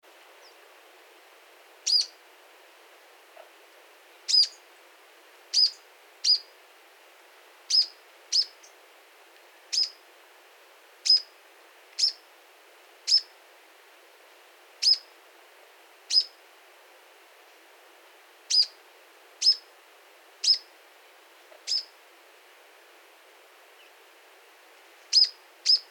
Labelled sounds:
Rufous-tailed Antbird (Drymophila genei)
- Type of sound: call
- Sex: female
- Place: Parna Caparaó, Alto Caparaó, Minas Gerais, Brazil
- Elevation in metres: 1550
- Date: 2014-07-05 11:00
- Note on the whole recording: Female call. The male was together. Cloud forest next to Trilha da Cachoeira do Aurélio